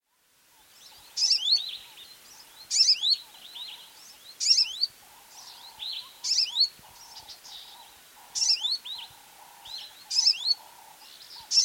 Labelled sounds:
Collared Sunbird (Hedydipna collaris)
- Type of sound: alarm call, call
- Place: Southwell, near Grahamstown, Western District, Eastern Cape, South Africa
- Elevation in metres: 220
- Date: 2021-05-18 08:36
- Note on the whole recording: Calling from roadside shrubs in valley bush